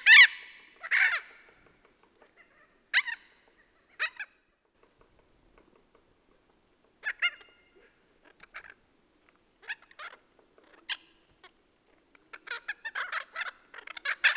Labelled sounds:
Thick-billed Parrot (Rhynchopsitta pachyrhyncha)
- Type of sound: call